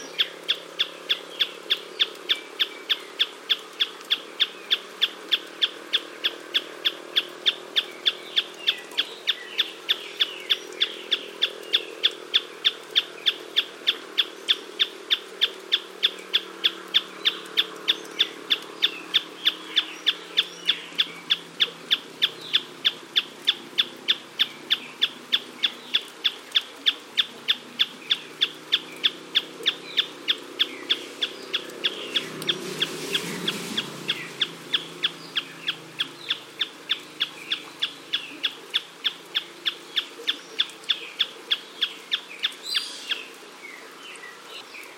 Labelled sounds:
Diamantina Tapaculo (Scytalopus diamantinensis)
- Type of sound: song